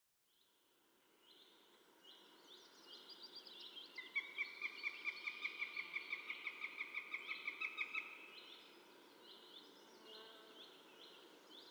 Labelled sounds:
Northern Goshawk (Accipiter gentilis)
- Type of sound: begging call, call
- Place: Sätra, Undenäs, Västergötland, Sweden
- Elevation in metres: 110
- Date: 2016-06-25 00:00
- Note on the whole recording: Recorded at nest with deployed microphone Telinga PRO 6. The recording was made at the same time with XC347572 - XC347578